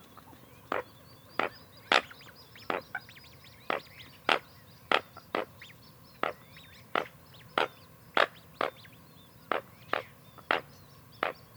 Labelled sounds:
American Coot (Fulica americana)
- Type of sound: call